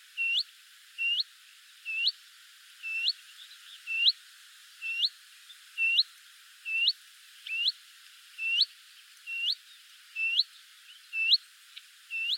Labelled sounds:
Bluethroat (Luscinia svecica)
- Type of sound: alarm call